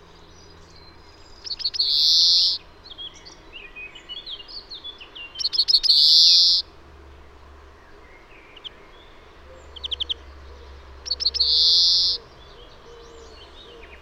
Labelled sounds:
European Greenfinch (Chloris chloris)
- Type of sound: song